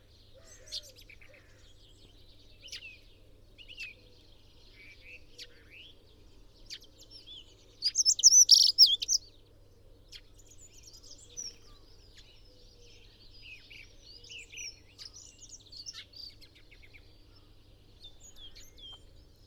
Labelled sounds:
Dunnock (Prunella modularis)
- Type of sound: song